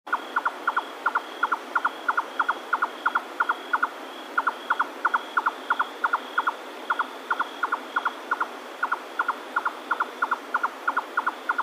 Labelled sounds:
Red-necked Nightjar (Caprimulgus ruficollis)
- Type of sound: song
- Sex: male
- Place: corredor verde del guadiamar, sevilla, andalucía, Spain
- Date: 2015-06-30